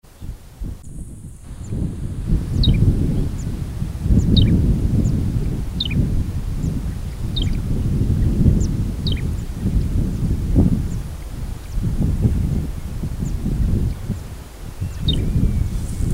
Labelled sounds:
Singing Cisticola (Cisticola cantans)
- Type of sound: song
- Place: Winneba Plains, Ghana
- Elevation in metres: 200
- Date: 2010-03-02